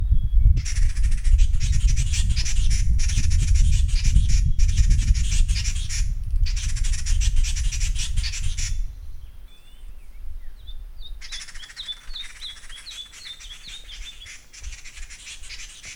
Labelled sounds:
Band-backed Wren (Campylorhynchus zonatus)
- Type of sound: song
- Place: Fortuna Forest Reserve, Chiriquí, Panama
- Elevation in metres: 1000
- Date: 2017-05-01 09:50
- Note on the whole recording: Pair came in, evidently to playback. Every minute or two they would call and fly around. They often landed very close to one another, almost touching shoulders. Barred Hawk overhead called at 0:45. Some wind disturbance. Edited for length and to delete sounds of people walking and talking